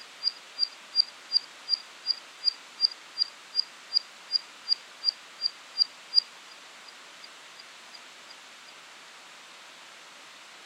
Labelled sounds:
Neddicky (Cisticola fulvicapilla)
- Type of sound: song